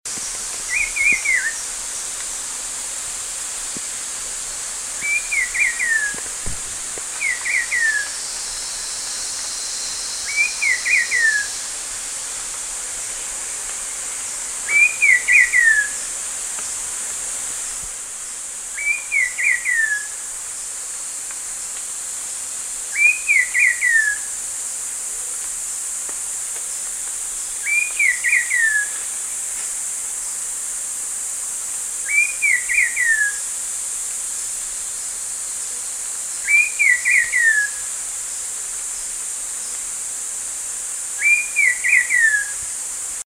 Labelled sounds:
Slate-colored Grosbeak (Saltator grossus)
- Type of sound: song
- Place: Torti, San Francisco Nature Reserve, Panama
- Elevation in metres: 320
- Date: 2012-07-22 10:30